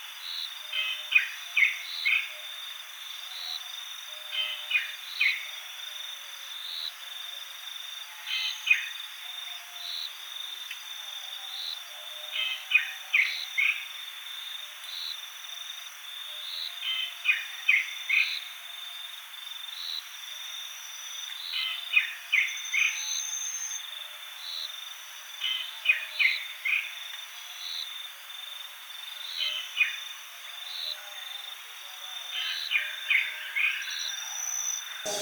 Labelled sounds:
Fork-tailed Drongo (Dicrurus adsimilis)
- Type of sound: song
- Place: Mullers Mountain Lodge, Lushoto, Tanga Region, Tanzania
- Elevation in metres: 1600
- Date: 2018-12-17 05:30
- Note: Morning chorus, H6 overnight recording. James Bradley helped ID this one!